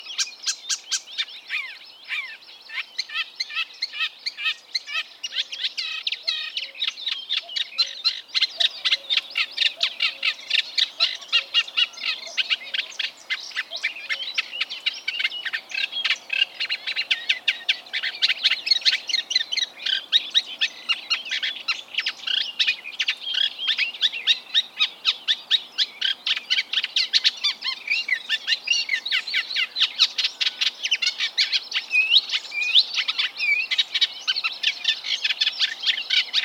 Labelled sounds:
Eurasian Reed Warbler (Acrocephalus scirpaceus)
- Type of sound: song
- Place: Kalmthout, Antwerpen, Vlaanderen, Belgium
- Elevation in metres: 20
- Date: 2020-05-07 00:00